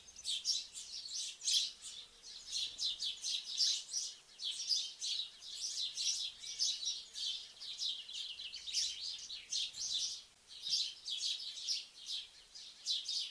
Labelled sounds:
House Sparrow (Passer domesticus)